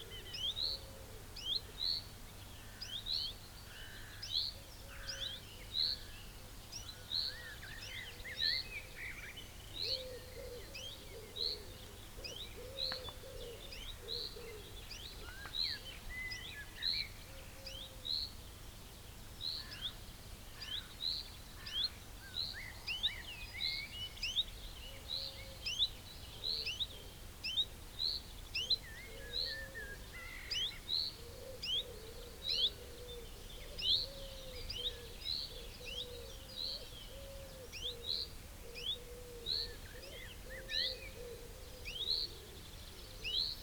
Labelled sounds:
Common Chiffchaff (Phylloscopus collybita)